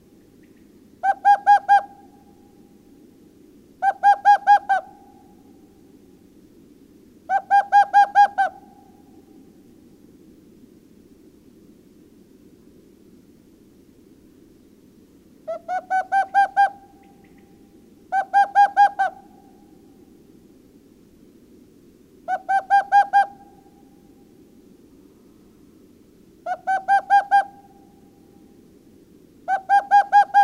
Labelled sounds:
Boreal Owl (Aegolius funereus)
- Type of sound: song